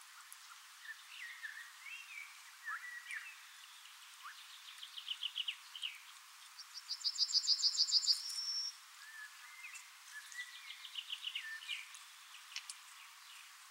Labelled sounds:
Yellowhammer (Emberiza citrinella)
- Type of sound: song